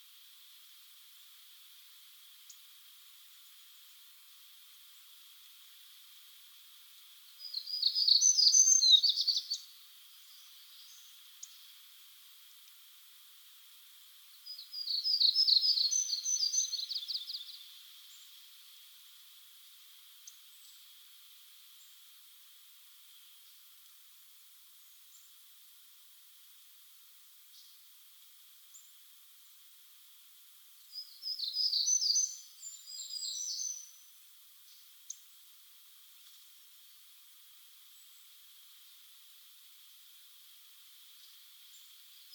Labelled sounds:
Hermit Warbler (Setophaga occidentalis)